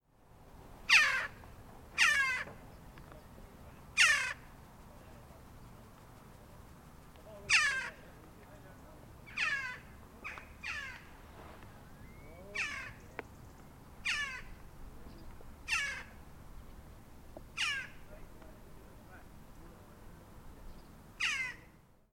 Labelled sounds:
Western Jackdaw (Coloeus monedula)
- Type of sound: call, flight call
- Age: adult, juvenile
- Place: Carrigart, Ireland
- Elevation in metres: 0
- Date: 2020-07-08 08:30
- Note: Adult and juvenile in car park and gardens by estuary. Calling when perched and flying